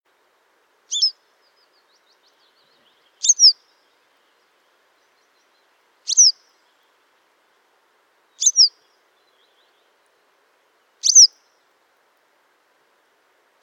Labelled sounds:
Western Yellow Wagtail (Motacilla flava)
- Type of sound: alarm call, call
- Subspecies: thunbergi
- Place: Lierne, Trøndelag, Norway
- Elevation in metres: 420
- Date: 2020-06-09 11:55